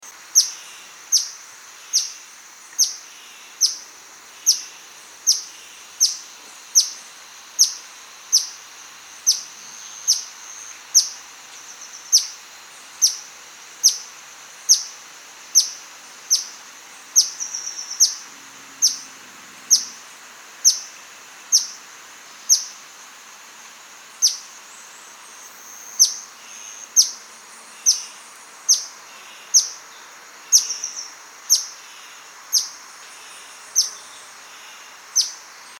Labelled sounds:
Green-crowned Brilliant (Heliodoxa jacula)
- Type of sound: call
- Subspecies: henryi
- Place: Braulio Carillo NP, San José, Costa Rica
- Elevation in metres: 480
- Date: 2019-01-30